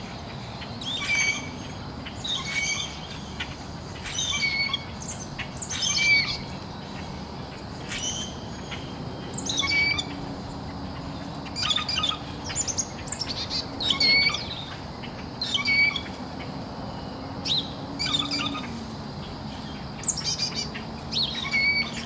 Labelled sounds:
Blue Jay (Cyanocitta cristata)
- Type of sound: call
- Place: Middletown, Monmouth County, New Jersey, United States
- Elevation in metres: 30
- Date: 2014-08-27 08:00
- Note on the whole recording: calls during interactions: atweedl, tuttl-tuttl, prl